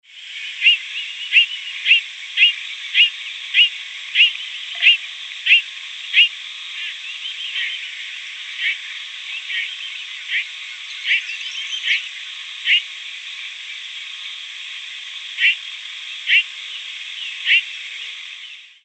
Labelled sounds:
Sharp-tailed Grass Tyrant (Culicivora caudacuta)
- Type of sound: song
- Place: Tapyta, Caazapa, Paraguay
- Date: 2001-08-03